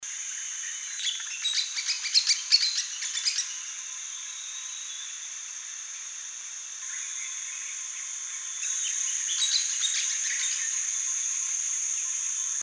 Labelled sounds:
Yellow-crested Woodpecker (Chloropicus xantholophus)
- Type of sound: song
- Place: Zimmerman Plot, Kakamega Forest, Kenya
- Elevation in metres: 1600
- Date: 2018-11-23 07:54